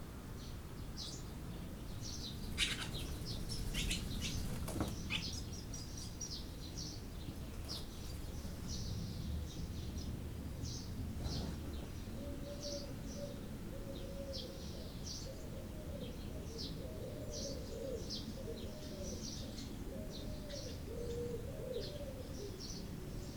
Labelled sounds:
Barn Swallow (Hirundo rustica)
- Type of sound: call
- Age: juvenile
- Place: Ryedale District (near Helperthorpe), North Yorkshire, England, United Kingdom
- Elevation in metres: 80
- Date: 2014-06-19 05:53
- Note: Swallow call ... not filtered ... LS 11 integral mics ... visiting nest